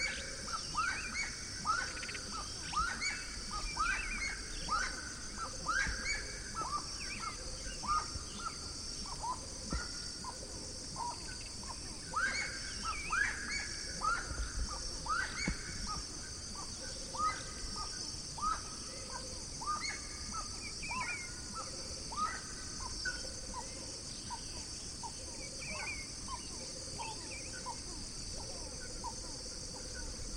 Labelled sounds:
Slaty-breasted Wood Rail (Aramides saracura)
- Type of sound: song